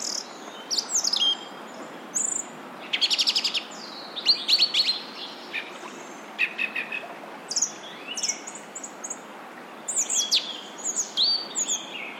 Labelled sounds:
Song Thrush (Turdus philomelos)
- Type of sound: song